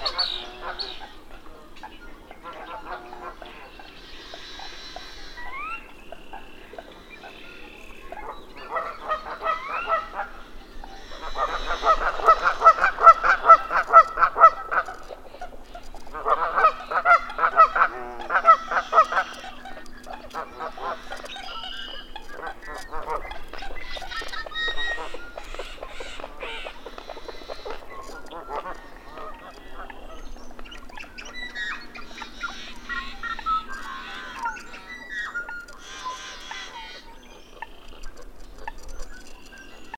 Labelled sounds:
Yellow-headed Blackbird (Xanthocephalus xanthocephalus)